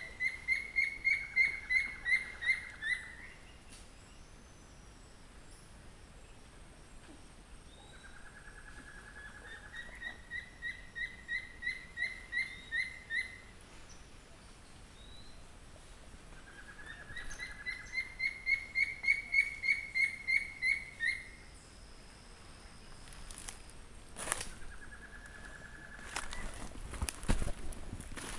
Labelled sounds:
Cocoa Woodcreeper (Xiphorhynchus susurrans)
- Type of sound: song